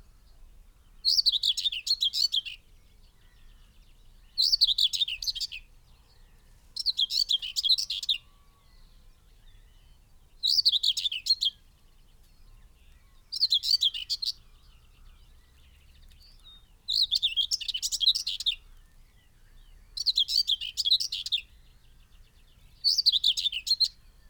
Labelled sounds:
Common Whitethroat (Curruca communis)
- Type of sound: song